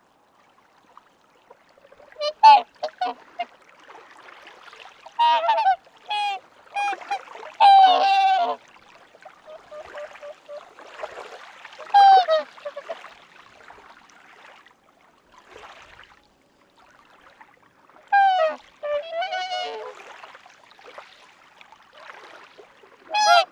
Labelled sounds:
Whooper Swan (Cygnus cygnus)
- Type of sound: call